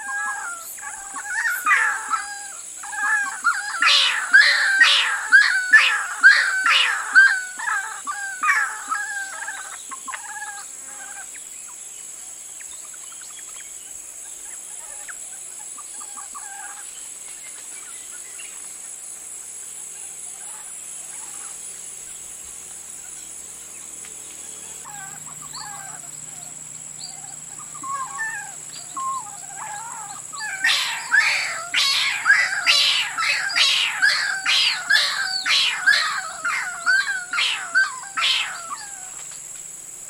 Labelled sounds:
Pale-vented Bush-hen (Amaurornis moluccana)
- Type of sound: call